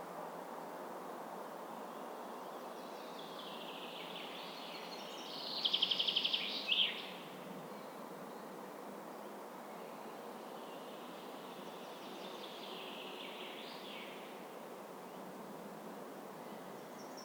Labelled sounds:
Common Chaffinch (Fringilla coelebs)
- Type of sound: song